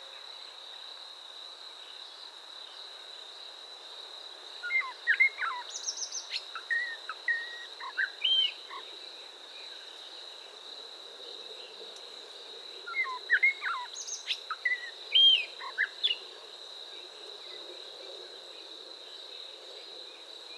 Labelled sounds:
Blue Mockingbird (Melanotis caerulescens)
- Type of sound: song